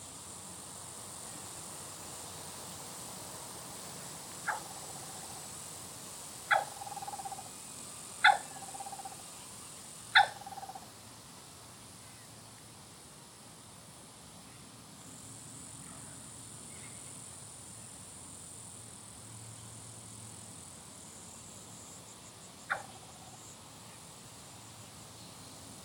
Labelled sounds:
Blue-winged Kookaburra (Dacelo leachii)
- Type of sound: call
- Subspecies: leachii
- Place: Muirhead, City of Darwin, Northern Territory, Australia
- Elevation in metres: 20
- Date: 2021-12-30 08:56